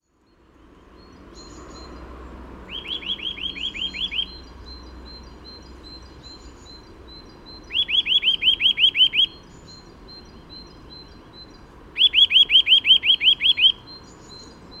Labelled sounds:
Eurasian Nuthatch (Sitta europaea)
- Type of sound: call
- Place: Jönköping, Jönköpings län, Sweden
- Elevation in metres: 220
- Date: 2014-03-01 10:30